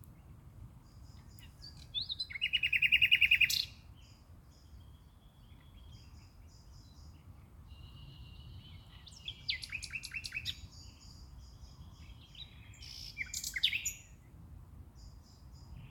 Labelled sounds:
Common Nightingale (Luscinia megarhynchos)
- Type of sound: song